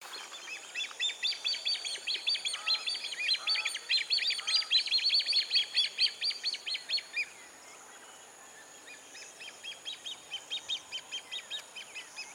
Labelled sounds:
African Pied Hornbill (Lophoceros fasciatus)
- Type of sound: song
- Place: Abrafo Forest, Ghana
- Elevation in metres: 170
- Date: 2022-12-31 07:30